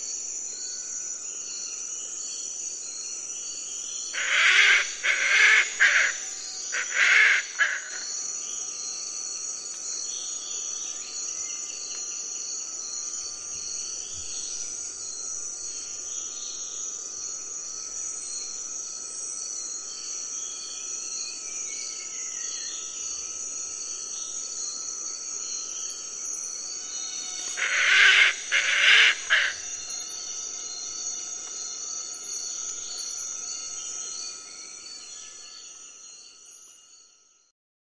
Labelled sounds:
Black Hornbill (Anthracoceros malayanus)
- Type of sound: call